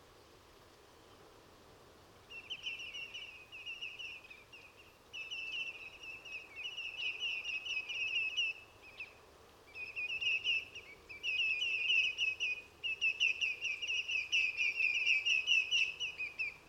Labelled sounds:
Common Greenshank (Tringa nebularia)
- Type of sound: nocturnal flight call
- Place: Helgoland, Germany
- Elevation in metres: 10
- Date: 2021-10-07 01:30